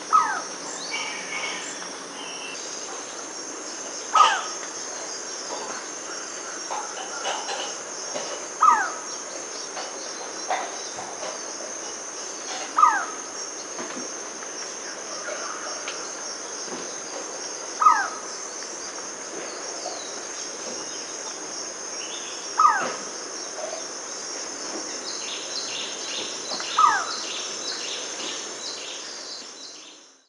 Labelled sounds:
Bornean Banded Pitta (Hydrornis schwaneri)
- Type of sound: song